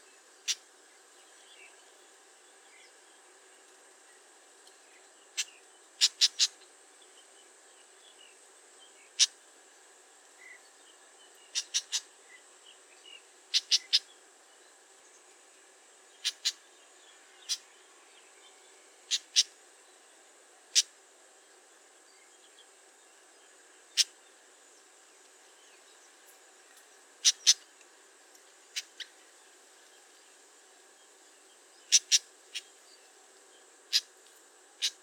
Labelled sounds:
Oriental Reed Warbler (Acrocephalus orientalis)
- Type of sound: call
- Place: San Tin Fishponds, New Territories, Hong Kong, China
- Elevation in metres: 0
- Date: 2019-09-20 08:00